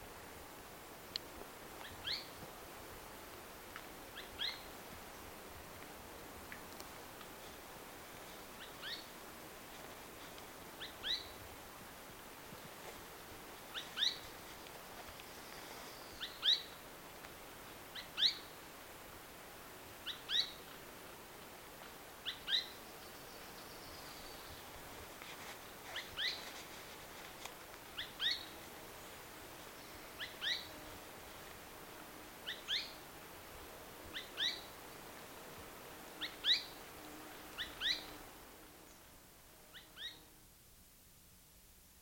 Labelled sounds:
Azara's Spinetail (Synallaxis azarae)
- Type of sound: song
- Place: Sonsón, Antioquia, Vereda San Francisco, Cerro de las Palomas, Páramo de Sonsón, Colombia
- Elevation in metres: 3000
- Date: 2010-01-04 07:17